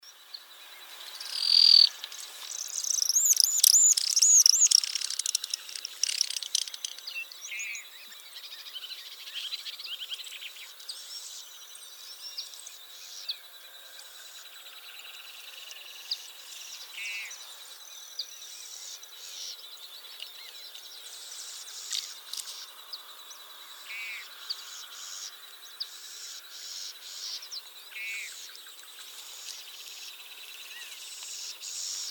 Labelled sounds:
Short-billed Canastero (Asthenes baeri)
- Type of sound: song
- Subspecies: baeri
- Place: Barra do Quaraí, Brazil
- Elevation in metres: 50
- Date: 2004-08-28 08:47
- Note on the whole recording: Espinilho parkland. Two songs, at the beginning and end of the cut